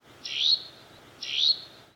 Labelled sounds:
Broad-billed Sandpiper (Calidris falcinellus)
- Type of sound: flight call
- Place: Väster-Stormyran, Lycksele, Västerbottens, Sweden
- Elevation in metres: 460
- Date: 2020-05-26 06:00
- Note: Looped track Big open swamp